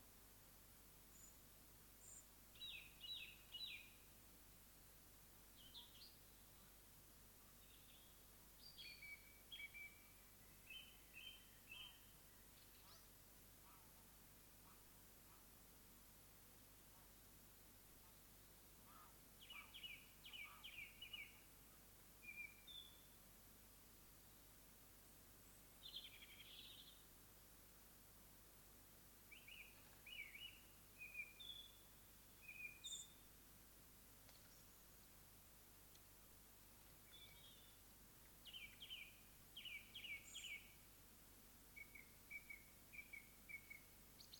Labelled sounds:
Song Thrush (Turdus philomelos)
- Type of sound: song